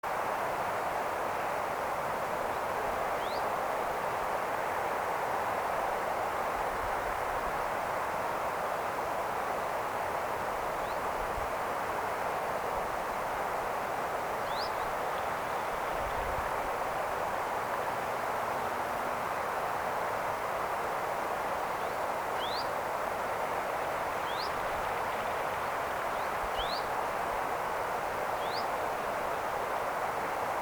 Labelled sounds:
Common Rosefinch (Carpodacus erythrinus)
- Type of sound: call
- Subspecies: grebnitskii
- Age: adult
- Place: Momskiy Natsional'nyy Ulus, Sakha Republic, Russian Federation
- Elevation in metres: 1200
- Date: 2021-06-28 07:00